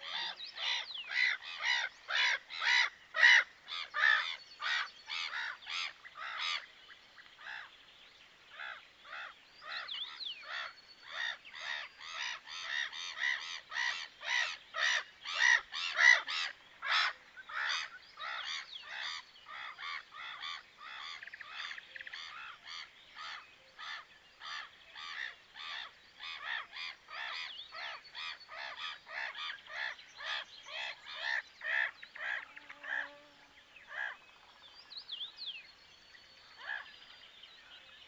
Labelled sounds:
Black-headed Gull (Chroicocephalus ridibundus)
- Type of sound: call